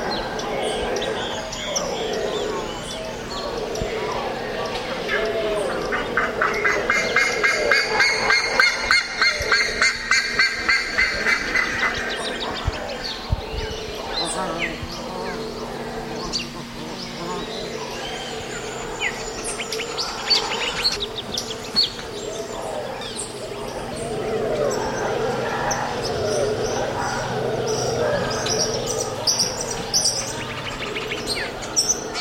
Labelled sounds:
Buff-necked Ibis (Theristicus caudatus)
- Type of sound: song